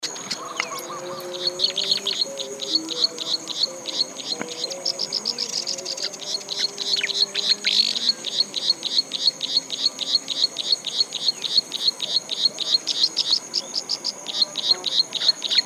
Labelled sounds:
Plain Prinia (Prinia inornata)
- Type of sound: call, song
- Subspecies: herberti
- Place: Phnom Krom Marsh, nr Siem Reap, Cambodia
- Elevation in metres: 10
- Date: 2013-03-13 06:00